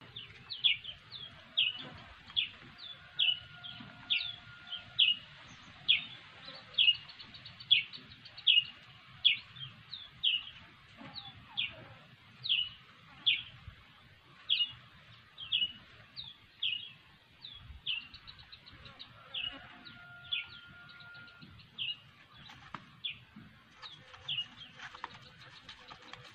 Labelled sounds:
Yellow-spotted Bush Sparrow (Gymnoris pyrgita)
- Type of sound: call
- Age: adult
- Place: Mandegee farm, oloitoktok, Kenya
- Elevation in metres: 1500
- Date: 2022-01-17 15:19
- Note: on a tree,some notes of amethyst sunbird heard in the recording